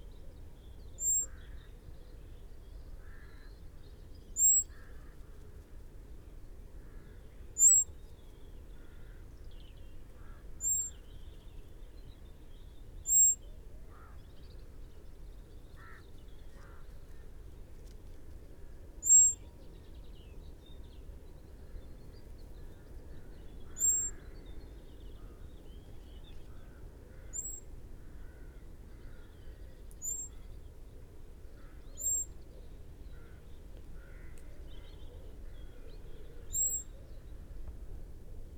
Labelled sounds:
Common Blackbird (Turdus merula)
- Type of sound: call